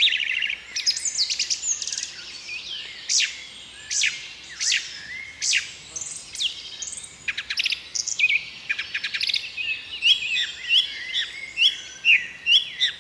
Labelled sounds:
Song Thrush (Turdus philomelos)
- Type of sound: song